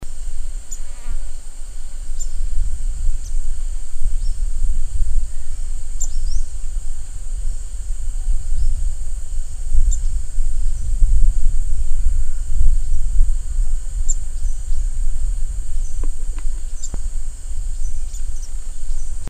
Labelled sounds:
Togian White-eye (Zosterops somadikartai)
- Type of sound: call
- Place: Palau Batudaka, Togian Islands, nr Taningkola, Indonesia
- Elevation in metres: 10
- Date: 2011-06-21 11:00